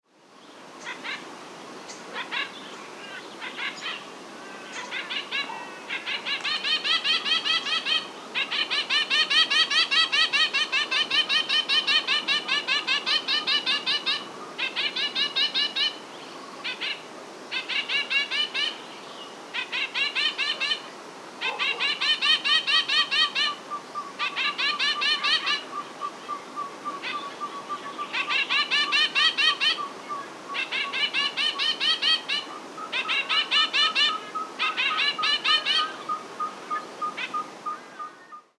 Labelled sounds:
Yellow-bellied Greenbul (Chlorocichla flaviventris)
- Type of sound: call
- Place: Umlalazi NR, Mtunzini, KwaZulu-Natal, South Africa
- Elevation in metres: 20
- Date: 2016-04-10 07:30
- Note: Moaning, complaining calls from a single bird in coastal forest